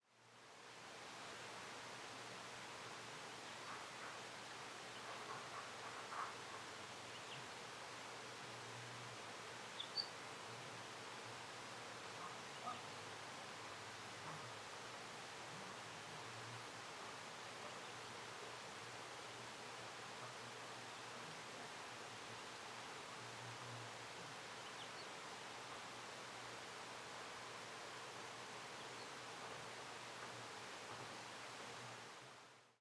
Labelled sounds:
Woodlark (Lullula arborea)
- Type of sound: nocturnal flight call
- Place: Acquapendente, Province of Viterbo, Lazio, Italy
- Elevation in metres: 400
- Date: 2023-11-28 20:50
- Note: A bit' weird